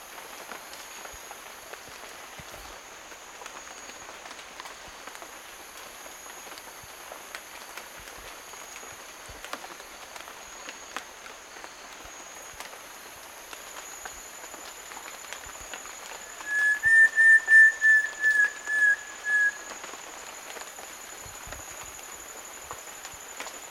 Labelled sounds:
Streak-chested Antpitta (Hylopezus perspicillatus)
- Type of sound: song